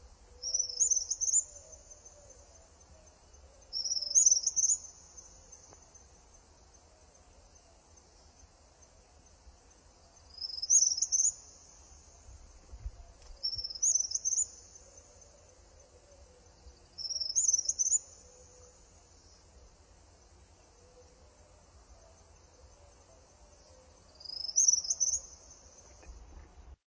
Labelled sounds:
Tropical Kingbird (Tyrannus melancholicus)
- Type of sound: song